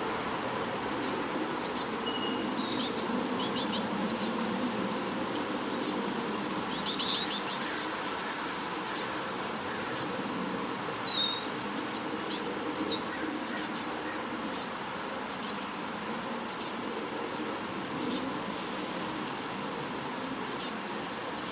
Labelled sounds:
Lesser Goldfinch (Spinus psaltria)
- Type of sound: call